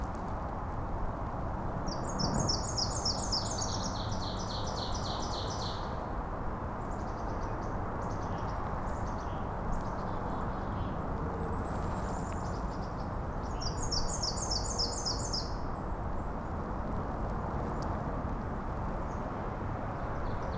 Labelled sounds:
Nashville Warbler (Leiothlypis ruficapilla)
- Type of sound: song
- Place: Halifax, Halifax Regional Municipality, Nova Scotia, Canada
- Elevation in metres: 70
- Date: 2015-05-24 09:00
- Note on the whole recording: Nashville and Ovenbird singing spontaneously. Recorded with almost equal focus